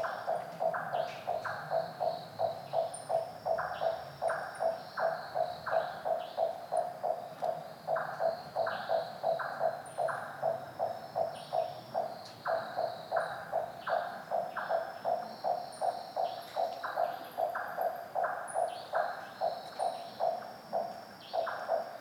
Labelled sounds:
Large-tailed Nightjar (Caprimulgus macrurus)
- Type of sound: song